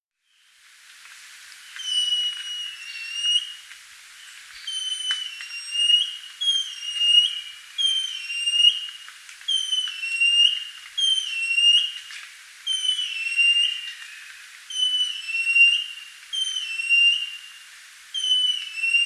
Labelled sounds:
Cinereous Mourner (Laniocera hypopyrra)
- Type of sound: song
- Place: Amazon Manu Lodge, Madre de Dios, Peru
- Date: 2009-07-26 07:00
- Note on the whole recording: ID certainty 100%. (Archiv. tape 544 side A track 152 seq. A)